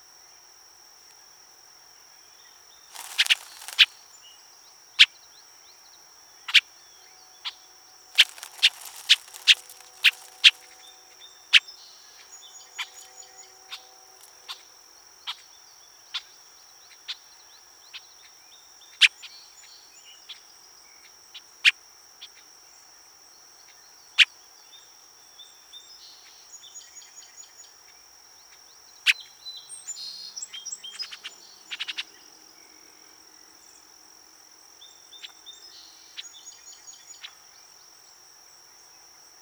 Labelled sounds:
Orchard Oriole (Icterus spurius)